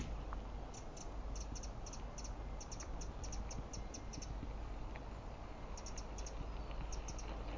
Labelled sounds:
Eurasian Wren (Troglodytes troglodytes)
- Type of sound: call
- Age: adult
- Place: Brue Estuary (near Burnham-on-Sea), Somerset, England, United Kingdom
- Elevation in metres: 0
- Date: 2021-10-13 07:13